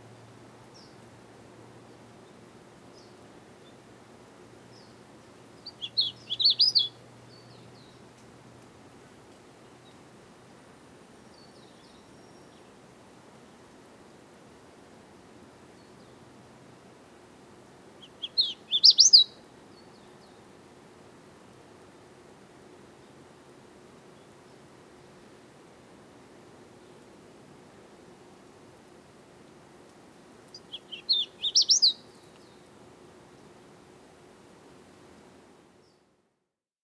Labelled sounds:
Hooded Warbler (Setophaga citrina)
- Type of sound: song